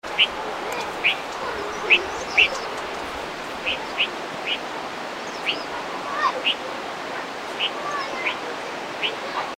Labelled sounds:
Red-vented Bulbul (Pycnonotus cafer)
- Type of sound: call
- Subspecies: bengalensis
- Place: Mo Chuu, Phunaka, Bhutan
- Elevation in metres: 1200
- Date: 2012-11-07 09:00
- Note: Several birds calling close to the river atop rice stalks